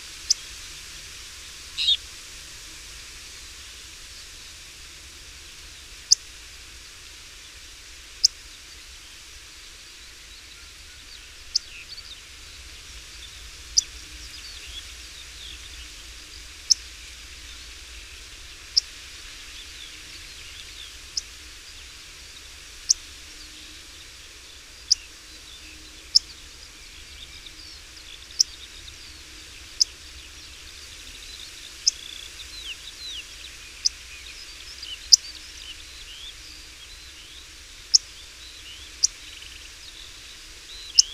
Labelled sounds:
Corn Bunting (Emberiza calandra)
- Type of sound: call